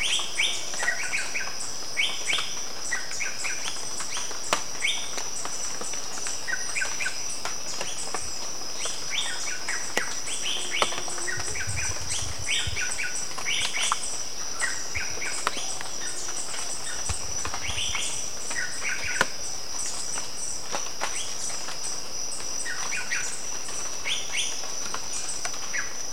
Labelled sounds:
Selva Cacique (Cacicus koepckeae)
- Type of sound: call